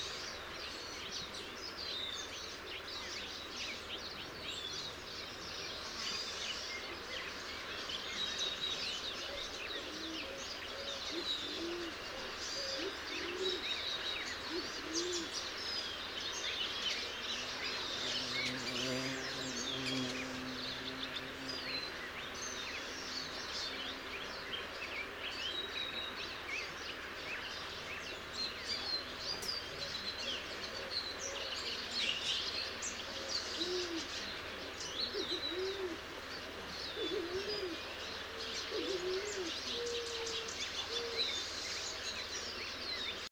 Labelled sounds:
Band-tailed Pigeon (Patagioenas fasciata)